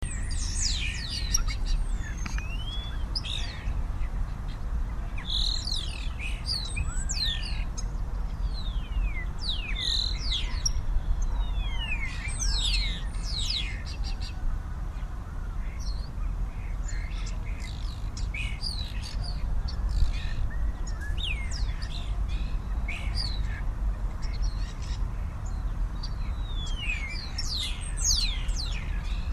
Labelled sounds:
Spotless Starling (Sturnus unicolor)
- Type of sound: song
- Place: Ponta da Piedade (near Lagos), Lagos, Faro, Portugal
- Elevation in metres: 20
- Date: 2018-08-21 19:36
- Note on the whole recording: A small flock set in two palm trees